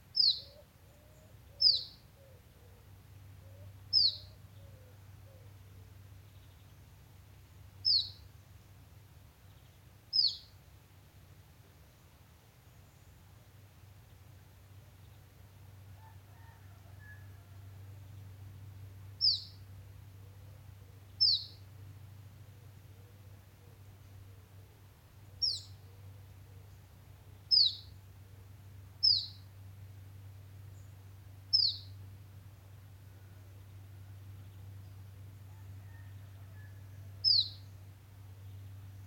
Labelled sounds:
Iberian Chiffchaff (Phylloscopus ibericus)
- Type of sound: call